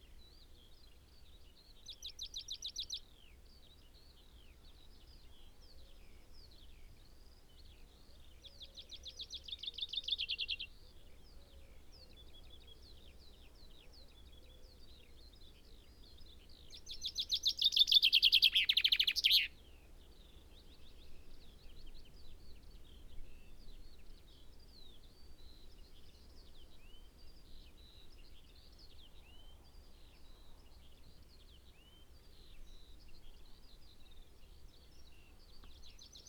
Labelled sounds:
Common Chaffinch (Fringilla coelebs)
- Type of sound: song